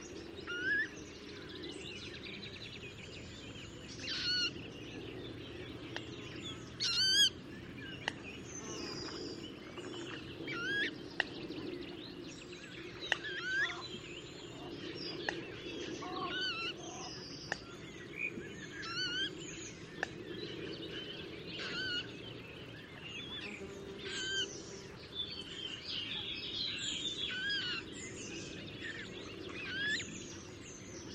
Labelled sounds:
Eurasian Coot (Fulica atra)
- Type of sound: call